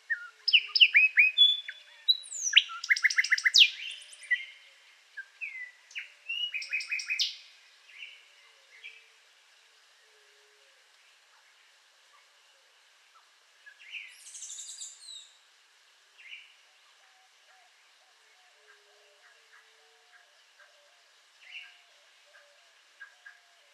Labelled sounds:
Sinaloa Wren (Thryophilus sinaloa)
- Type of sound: song